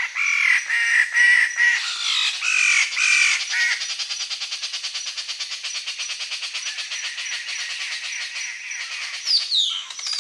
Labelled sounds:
Standardwing (Semioptera wallacii)